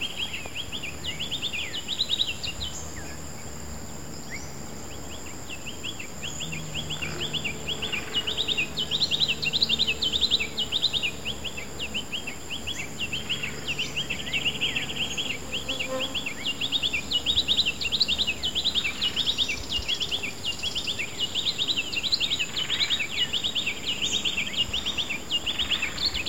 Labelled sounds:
Chiriqui Yellowthroat (Geothlypis chiriquensis)
- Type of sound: song
- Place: Puntarenas Province, Costa Rica
- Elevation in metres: 1200
- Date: 2017-07-10 09:30